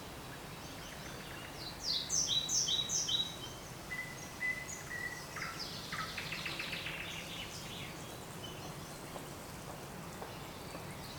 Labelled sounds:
European Pied Flycatcher (Ficedula hypoleuca)
- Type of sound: song